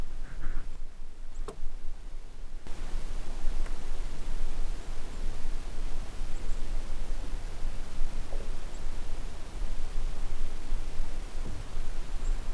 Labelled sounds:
Black-capped Chickadee (Poecile atricapillus)
- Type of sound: call
- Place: Ensign Township (near Ensign), Delta County, Michigan, United States
- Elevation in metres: 220
- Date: 2022-02-10 11:30